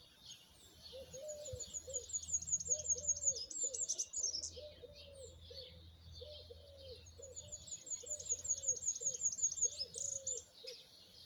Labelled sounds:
Goldcrest (Regulus regulus)
- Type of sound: song